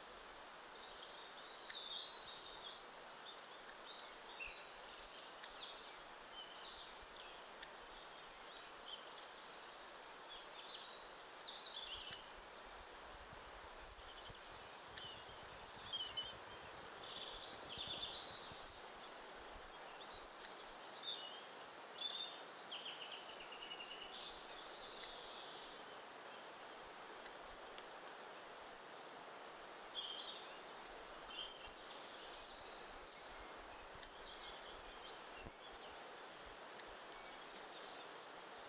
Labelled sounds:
Hawfinch (Coccothraustes coccothraustes)
- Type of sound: call